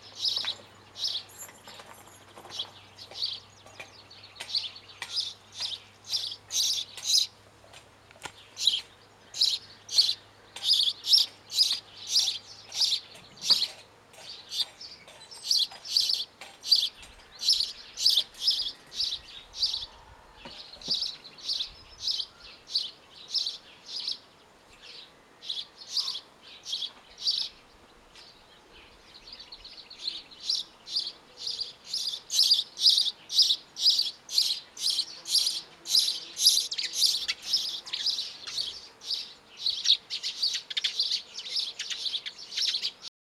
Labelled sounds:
Eurasian Tree Sparrow (Passer montanus)
- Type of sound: song